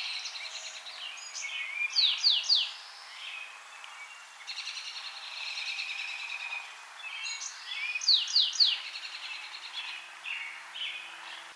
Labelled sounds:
Bewick's Wren (Thryomanes bewickii)
- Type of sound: song